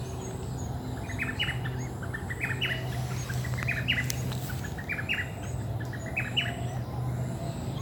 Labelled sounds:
White-gaped Honeyeater (Stomiopera unicolor)
- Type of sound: song
- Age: adult
- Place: Charles Darwin University, Darwin Municipality, Northern Territory, Australia
- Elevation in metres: 10
- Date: 2021-04-28 07:35